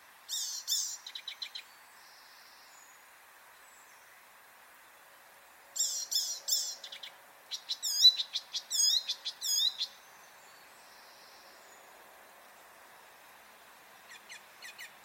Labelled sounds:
Icterine Warbler (Hippolais icterina)
- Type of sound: song